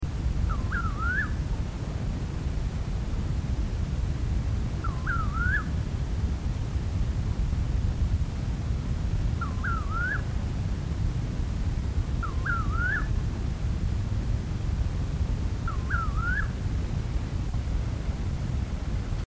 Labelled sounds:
Silky-tailed Nightjar (Antrostomus sericocaudatus)
- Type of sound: song
- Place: Parque Nacional Mbaracayu, Lagunita, Paraguay
- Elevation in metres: 220
- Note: Previously published on AVoCet as AV9197. Certainty: 100%. ID determined by: not specifically indicated; recordist normally sees birds recorded and indicates if any question; distinctive. GPS: Google Earth. Locality needs confirmation, as information not included in narration